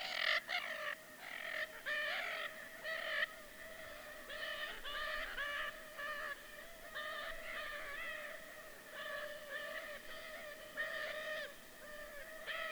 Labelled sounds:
Lear's Macaw (Anodorhynchus leari)
- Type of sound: call